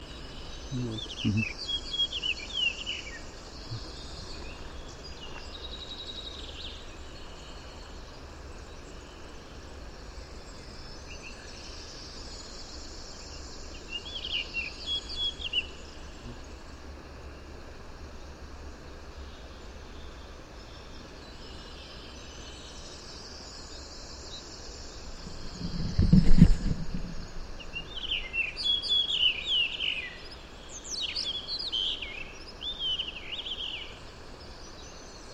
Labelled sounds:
Blue Rock Thrush (Monticola solitarius)
- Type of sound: song
- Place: Ille-sur-Têt, Pyrénées-Orientales, Occitanie, France
- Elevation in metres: 170
- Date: 2017-05-29 15:00